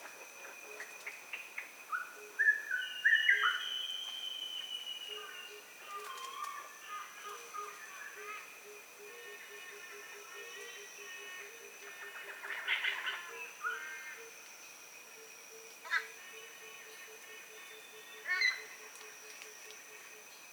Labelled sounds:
Yellow-casqued Hornbill (Ceratogymna elata)